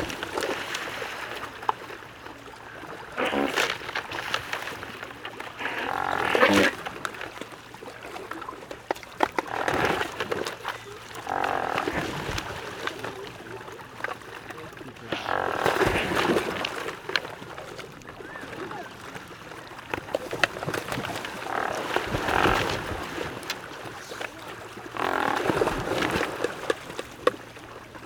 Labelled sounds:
Great White Pelican (Pelecanus onocrotalus)
- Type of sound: call